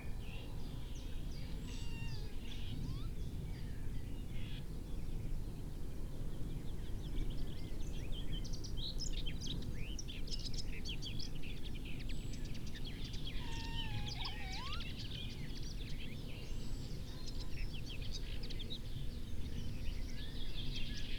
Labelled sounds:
Northern Lapwing (Vanellus vanellus)